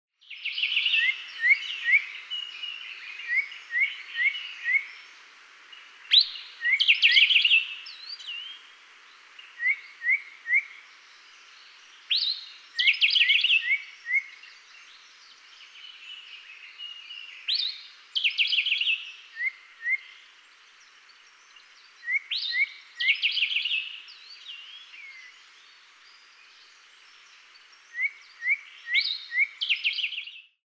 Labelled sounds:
Cape Batis (Batis capensis)
- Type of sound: song
- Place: Grootvaderbosch Nature reserve, Western Cape, South Africa
- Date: 2017-09-28 09:00